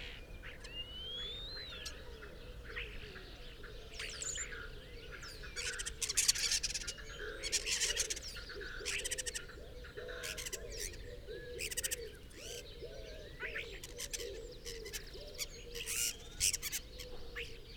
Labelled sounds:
Common Starling (Sturnus vulgaris)